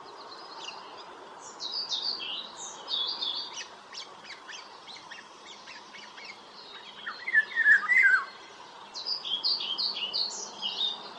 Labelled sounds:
Eurasian Golden Oriole (Oriolus oriolus)